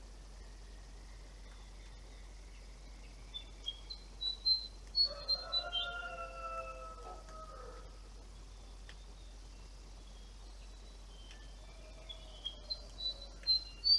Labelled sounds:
White-throated Fantail (Rhipidura albicollis)
- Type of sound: song